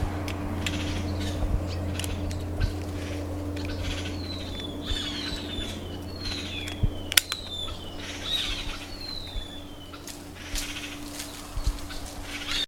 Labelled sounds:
Yucatan Jay (Cyanocorax yucatanicus)
- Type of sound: call